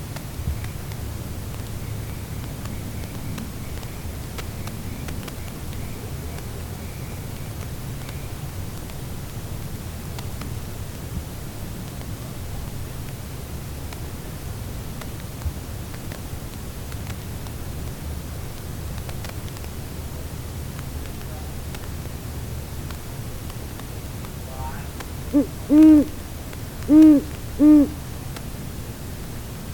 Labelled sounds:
Great Horned Owl (Bubo virginianus)
- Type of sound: call